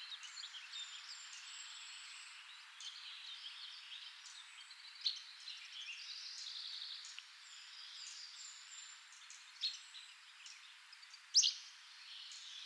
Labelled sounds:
Hammond's Flycatcher (Empidonax hammondii)